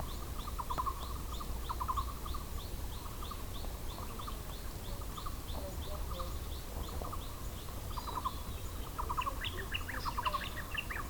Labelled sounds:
Indochinese Barbet (Psilopogon annamensis)
- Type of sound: call
- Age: adult
- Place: Dak Dam (near Krong Saen Monourom), Ou Reang, Mondulkiri Province, Cambodia
- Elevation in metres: 900
- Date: 2023-02-25 10:30
- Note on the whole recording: Very vocal in the forest at Dak Dam